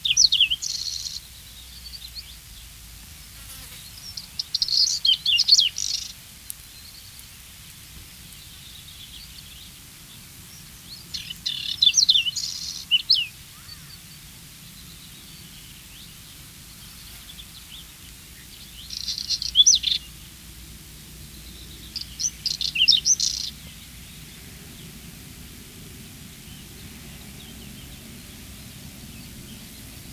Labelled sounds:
Whinchat (Saxicola rubetra)
- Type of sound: song